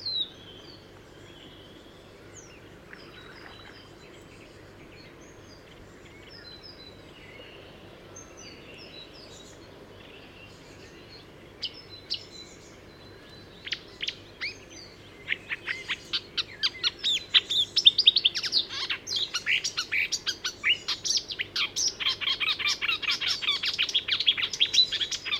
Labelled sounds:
Marsh Warbler (Acrocephalus palustris)
- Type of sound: song